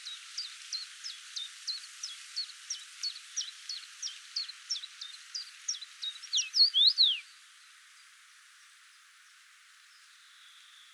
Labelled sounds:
Common Rosefinch (Carpodacus erythrinus)
- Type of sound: song